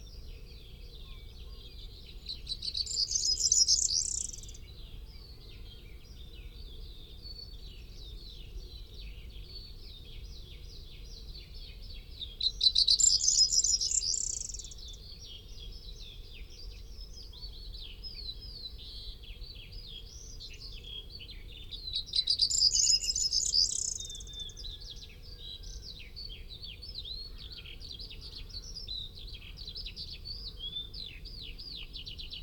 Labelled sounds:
Corn Bunting (Emberiza calandra)
- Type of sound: song